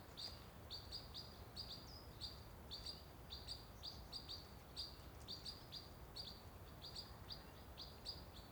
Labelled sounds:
European Pied Flycatcher (Ficedula hypoleuca)
- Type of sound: call
- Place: Cuenca del Medio Jarama (near Cercedilla), Madrid, Comunidad de Madrid, Spain
- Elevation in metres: 1800
- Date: 2021-06-28 08:00
- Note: Hiya, Is this a common chaffinch by any chance? Alarm call? Thanks!